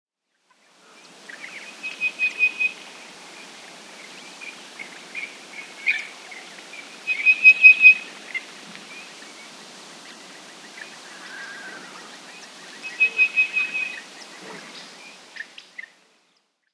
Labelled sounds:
Cinnamon Quail-thrush (Cinclosoma cinnamomeum)
- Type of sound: song
- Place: Tibooburra, New South Wales, Australia
- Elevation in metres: 190
- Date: 2016-09-06 07:00